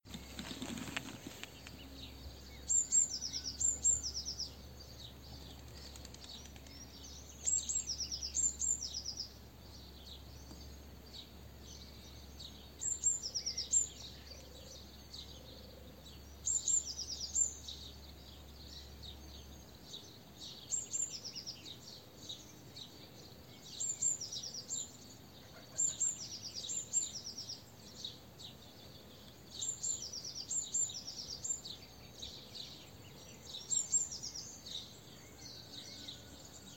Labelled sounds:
Eurasian Blue Tit (Cyanistes caeruleus)
- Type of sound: song
- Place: Cuenca Alta del Manzanares (near Miraflores de la Sierra), Madrid, Community of Madrid, Spain
- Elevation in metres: 1000
- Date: 2020-05-20 9:27